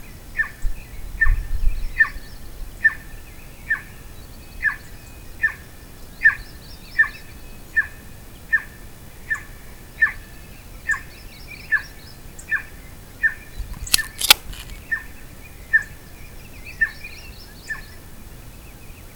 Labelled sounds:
Scarlet-throated Tanager (Compsothraupis loricata)
- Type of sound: song
- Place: Currais Novos, Rio Grande do Norte, Brazil
- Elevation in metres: 480
- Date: 2018-12-23 05:00